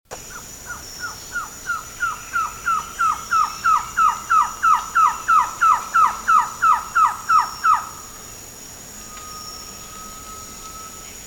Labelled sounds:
Green-backed Trogon (Trogon viridis)
- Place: PNN Chiribiquete, cunaré- Amú, Colombia
- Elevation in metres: 350
- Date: 2001-01-02